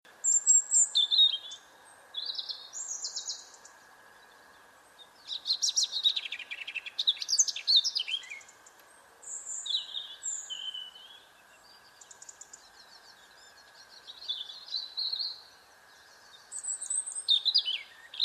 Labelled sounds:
European Robin (Erithacus rubecula)
- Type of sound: call, song
- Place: Margem do Rio Minho, Vila Nova de Cerveira, Viana do Castelo, Portugal
- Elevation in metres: 0
- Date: 2020-02-15 06:27